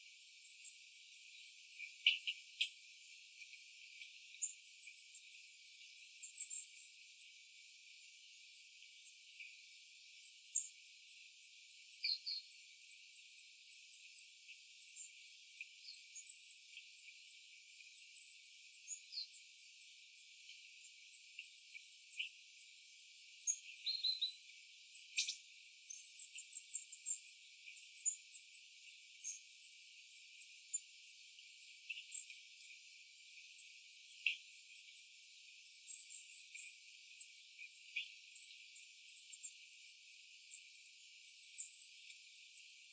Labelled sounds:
Goldcrest (Regulus regulus)
- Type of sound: call